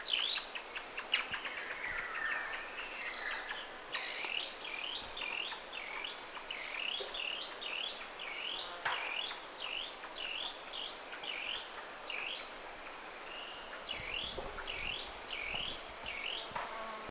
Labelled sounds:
Retz's Helmetshrike (Prionops retzii)
- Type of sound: call